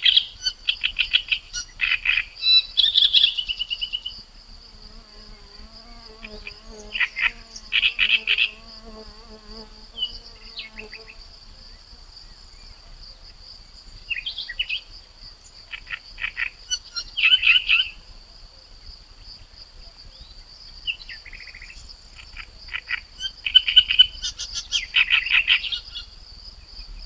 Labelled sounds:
Great Reed Warbler (Acrocephalus arundinaceus)
- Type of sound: song